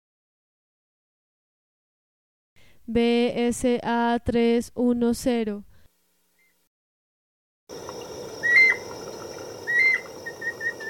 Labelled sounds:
White-bellied Antpitta (Grallaria hypoleuca)